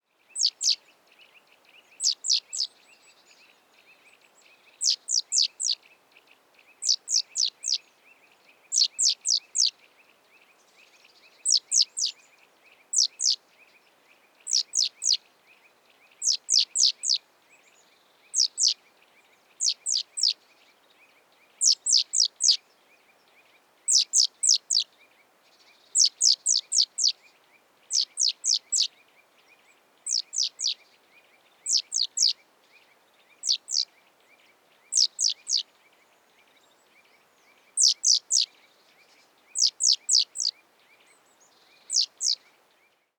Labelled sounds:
Great Tit (Parus major)
- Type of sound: song
- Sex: male
- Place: Aiaste, Kanepi Parish, Põlva maakond, Estonia
- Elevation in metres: 180
- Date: 2024-02-26 10:00